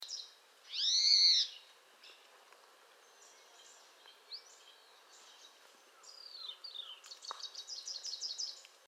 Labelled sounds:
Hutton's Vireo (Vireo huttoni)
- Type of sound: call
- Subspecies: stephensi
- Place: Reserva de la Chara Pinta (Tufted Jay Preserve), Sinaloa, Mexico
- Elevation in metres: 2100
- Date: 2019-04-21 09:43
- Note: one whine